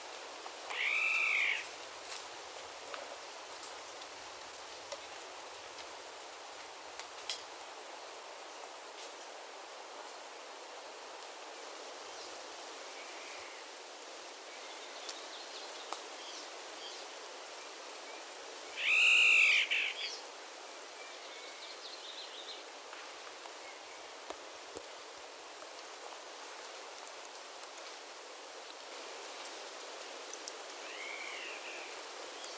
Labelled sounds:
Chestnut-sided Shrike-Vireo (Vireolanius melitophrys)
- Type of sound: call